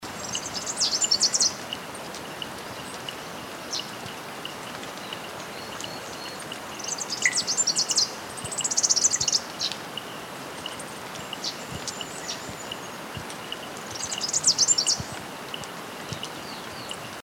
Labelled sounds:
Citrine Warbler (Myiothlypis luteoviridis)
- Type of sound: duet
- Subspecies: luteoviridis
- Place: Morona-Santiago: Tambo de Ashilán, upper Río Upano, Ecuador
- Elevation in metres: 3150
- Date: 1993-05-30